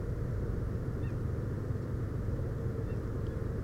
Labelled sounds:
Eurasian Coot (Fulica atra)
- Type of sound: nocturnal flight call
- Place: Saint-Junien, Haute-Vienne, Nouvelle-Aquitaine, France
- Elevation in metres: 220
- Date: 2022-03-09 01:12